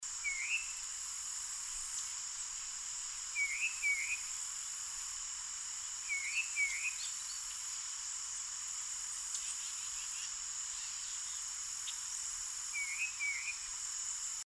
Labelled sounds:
Tufted Titmouse (Baeolophus bicolor)
- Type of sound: call
- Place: Bald Mountain Park, North RA, Oakland County, MI, United States
- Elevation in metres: 280
- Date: 2015-09-08 09:00